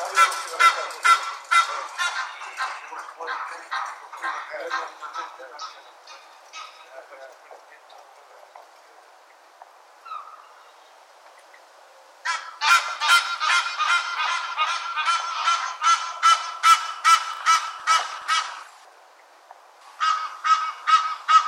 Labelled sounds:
Egyptian Goose (Alopochen aegyptiaca)